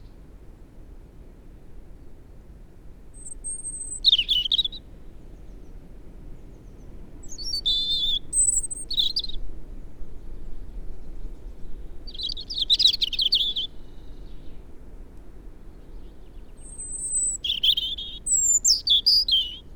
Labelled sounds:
European Robin (Erithacus rubecula)
- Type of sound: song